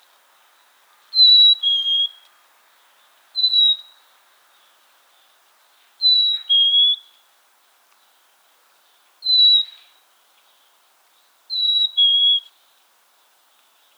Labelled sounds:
Black-capped Chickadee (Poecile atricapillus)
- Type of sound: song
- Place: Lafayette, Boulder, Colorado, United States
- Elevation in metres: 1600
- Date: 2017-01-25 07:59
- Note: This is the same individual as in XC352828